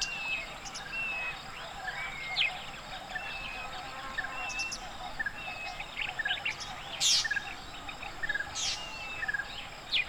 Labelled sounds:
Yellow-billed Oxpecker (Buphagus africanus)